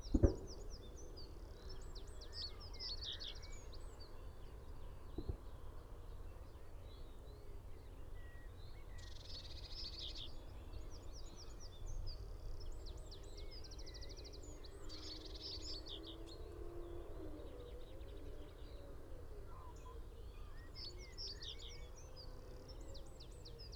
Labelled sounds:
Common Reed Bunting (Emberiza schoeniclus)
- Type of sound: song